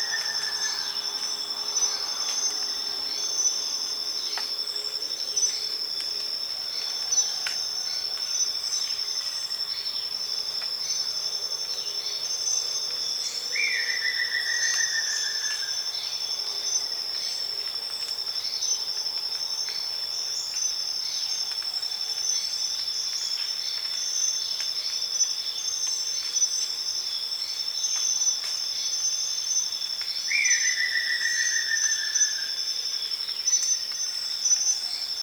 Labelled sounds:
Buff-throated Woodcreeper (Xiphorhynchus guttatus)